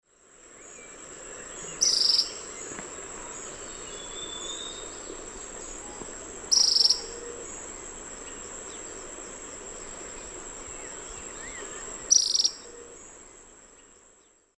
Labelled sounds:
Common Tody-Flycatcher (Todirostrum cinereum)
- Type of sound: call
- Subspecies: sclateri
- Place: Manabí: Río Ayampe, Ecuador
- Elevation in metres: 50